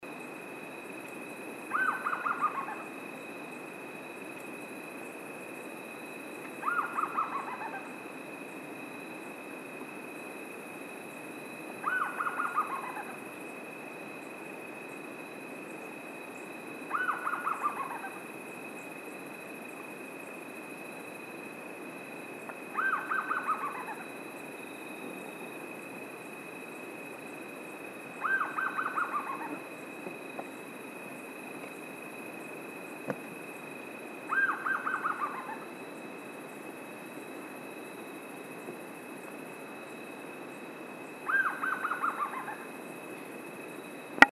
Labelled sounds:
Moluccan Owlet-nightjar (Aegotheles crinifrons)
- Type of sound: call
- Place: Bacan, nr Mount Sibela Peak, North Maluku, Indonesia
- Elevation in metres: 1620
- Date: 2014-09-12 19:13
- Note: Same bird as XC201809